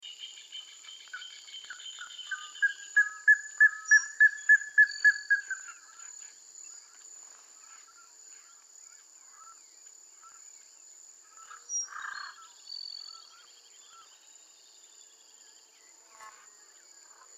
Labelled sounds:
Plumbeous Ibis (Theristicus caerulescens)
- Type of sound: call
- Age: adult
- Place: Barba Azul Nature Reserve, Beni, Bolivia
- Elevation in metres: 150
- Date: 2021-11-14 06:37
- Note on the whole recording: not seen; evidently on the ground in grassland; a rather slow, clear song